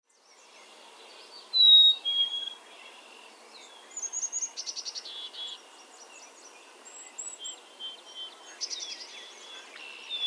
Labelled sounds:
Black-capped Chickadee (Poecile atricapillus)
- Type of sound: call, song
- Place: Marais Léon-Provancher, Portneuf, Québec, Canada
- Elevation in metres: 10
- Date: 2017-05-20 06:42
- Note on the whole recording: Habitat: marsh, shrubland